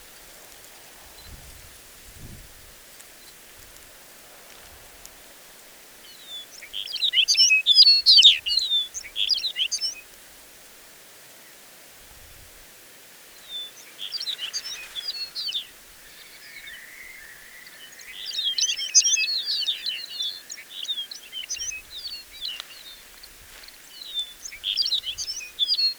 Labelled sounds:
Lapland Longspur (Calcarius lapponicus)
- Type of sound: song